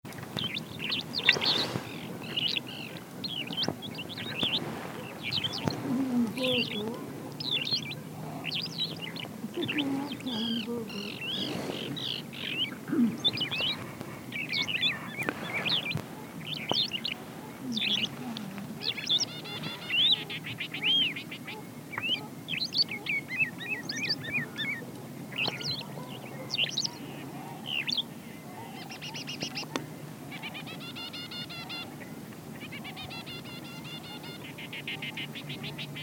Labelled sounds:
Tibetan Lark (Melanocorypha maxima)
- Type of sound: song
- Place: Sichuan; Flower Lake on the edge of the Tibetan Plateau, nr Ruo Er Gai, China
- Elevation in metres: 3400
- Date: 2012-05-29 11:20
- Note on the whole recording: Singing from an estimated 200-400m above the ground: the flight song lasts for a considerable time (probably 5-10 minutes) and includes much mimicry. Possibly the same bird as on XC110990